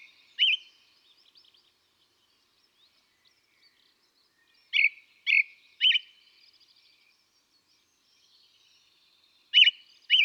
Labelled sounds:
Ring Ouzel (Turdus torquatus)
- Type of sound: song